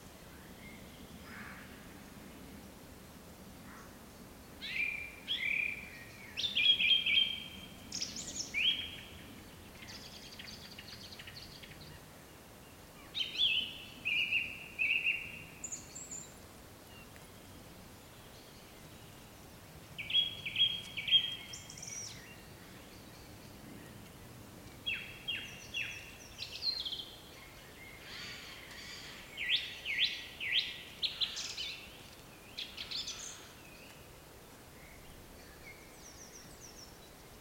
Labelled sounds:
Song Thrush (Turdus philomelos)
- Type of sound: song